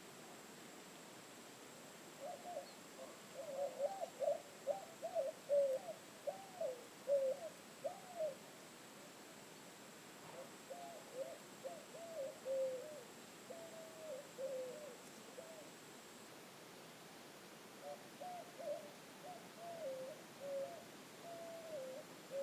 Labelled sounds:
White-winged Dove (Zenaida asiatica)
- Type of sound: song